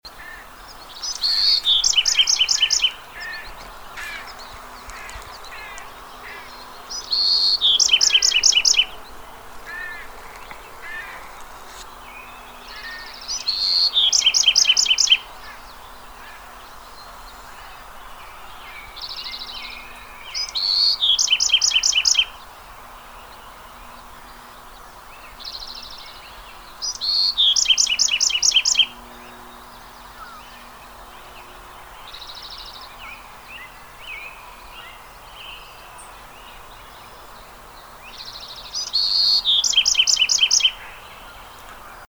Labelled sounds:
Bewick's Wren (Thryomanes bewickii)